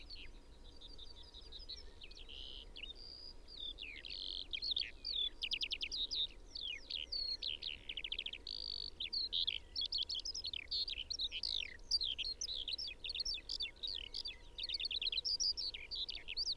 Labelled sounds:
Eurasian Skylark (Alauda arvensis)
- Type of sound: song